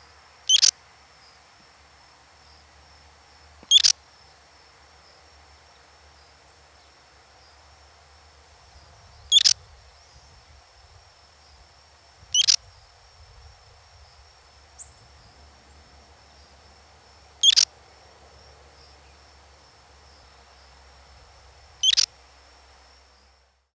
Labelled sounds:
Grey-backed Tachuri (Polystictus superciliaris)